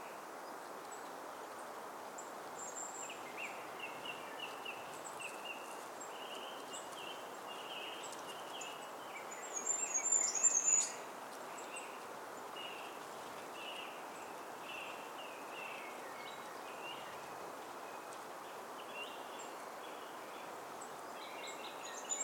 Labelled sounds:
Goldcrest (Regulus regulus)
- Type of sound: song